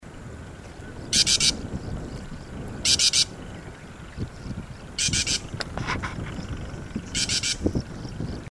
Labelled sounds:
Great Grey Shrike (Lanius excubitor)
- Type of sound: alarm call
- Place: saldi pond, India
- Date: 2012-07-09